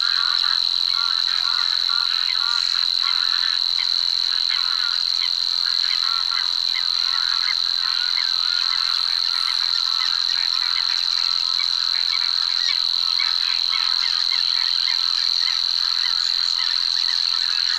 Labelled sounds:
Savi's Warbler (Locustella luscinioides)
- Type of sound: song